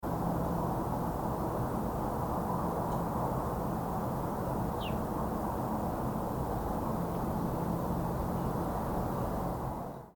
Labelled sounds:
Lapland Longspur (Calcarius lapponicus)
- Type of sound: nocturnal flight call
- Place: Helsinki, Helsinki, Uusimaa, Finland
- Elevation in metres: 40
- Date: 2020-09-19 23:23